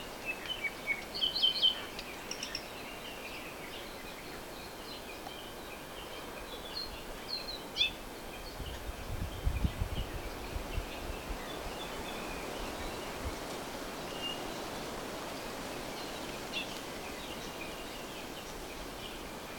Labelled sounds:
Apapane (Himatione sanguinea)
- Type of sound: song